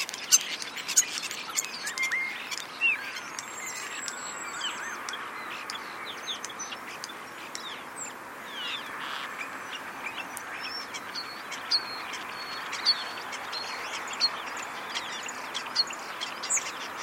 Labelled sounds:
Common Starling (Sturnus vulgaris)
- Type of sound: song